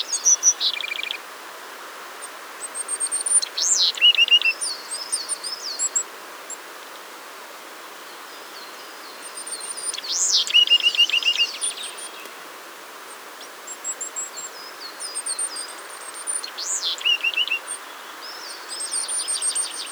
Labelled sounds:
Willow Tit (Poecile montanus)